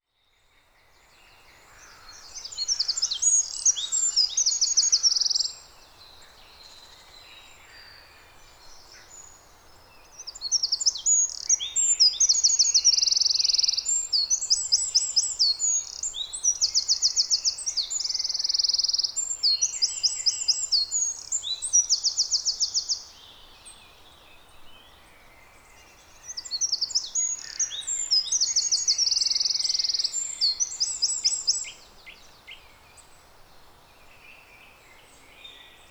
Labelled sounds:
Eurasian Wren (Troglodytes troglodytes)
- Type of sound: song
- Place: Northaw, Herts, United Kingdom
- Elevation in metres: 120
- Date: 2024-03-18 08:08